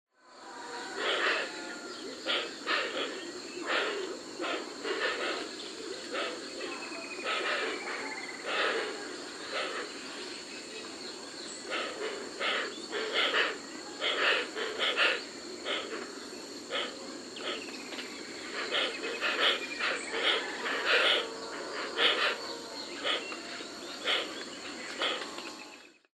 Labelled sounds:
Hoatzin (Opisthocomus hoazin)
- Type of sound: call
- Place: El Vaticano wetland, Caquetá, Colombia
- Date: 2021-11-18 06:30